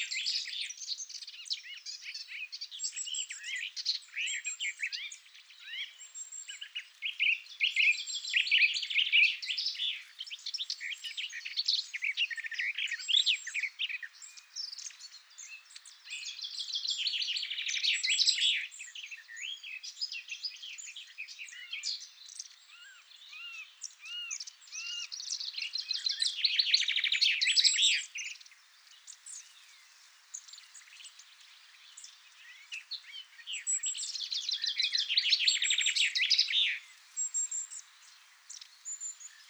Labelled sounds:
Common Chaffinch (Fringilla coelebs)